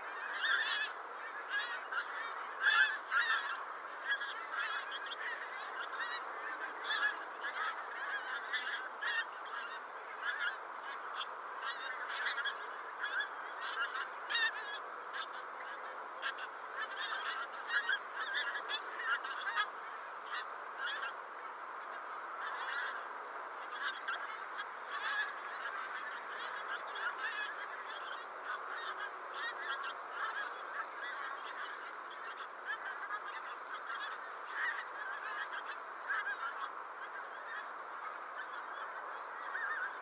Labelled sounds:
Pink-footed Goose (Anser brachyrhynchus)
- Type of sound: nocturnal flight call